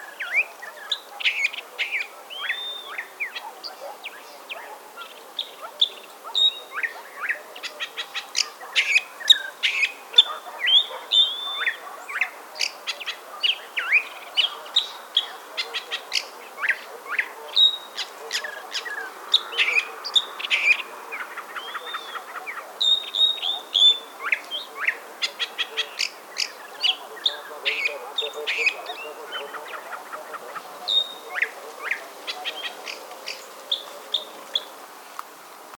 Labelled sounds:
Ocellated Thrasher (Toxostoma ocellatum)
- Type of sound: song